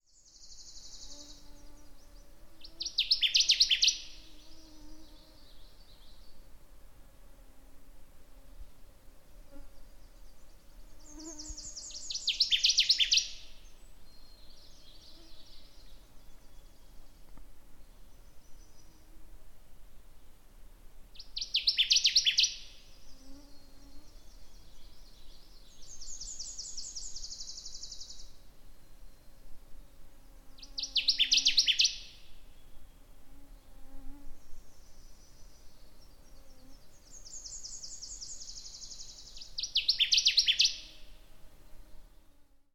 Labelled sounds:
Connecticut Warbler (Oporornis agilis)
- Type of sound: song
- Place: McDavitt Bog, St. Louis Co., Minnesota, United States
- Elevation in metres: 400
- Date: 2014-06-05 09:30